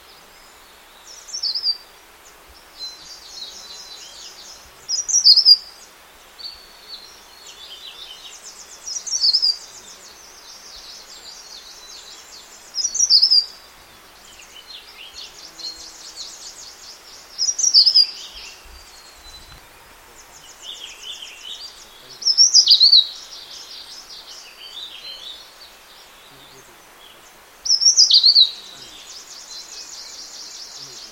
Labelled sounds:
Chestnut-headed Tesia (Cettia castaneocoronata)
- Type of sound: song